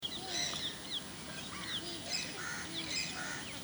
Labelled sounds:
Grey-headed Swamphen (Porphyrio poliocephalus)
- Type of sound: call
- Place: Carambolim Lake, Goa, India
- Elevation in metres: 0
- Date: 2014-12-16 10:00
- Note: Was the recording modified significantly? No Habitat: Wetland